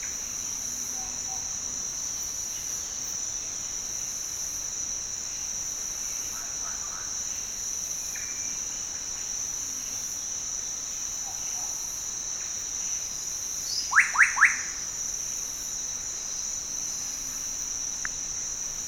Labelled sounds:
Tagula Shrikethrush (Colluricincla discolor)
- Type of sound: song